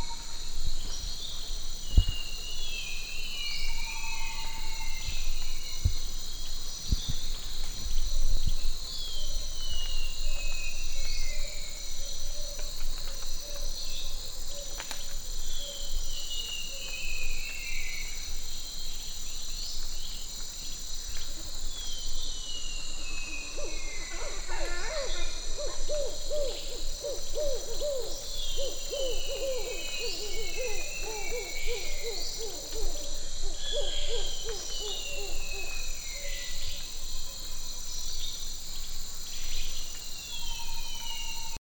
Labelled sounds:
White-crowned Hornbill (Berenicornis comatus)
- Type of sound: call